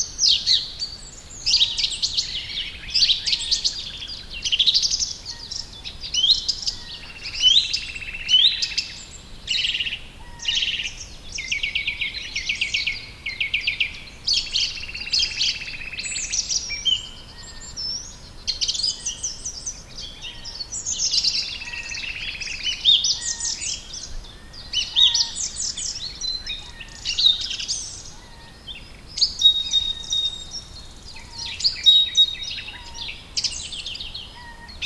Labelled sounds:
Song Thrush (Turdus philomelos)
- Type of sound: song